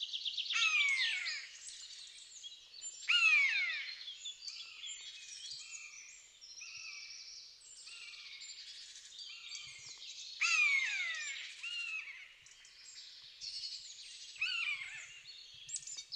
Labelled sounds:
Common Buzzard (Buteo buteo)
- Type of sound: call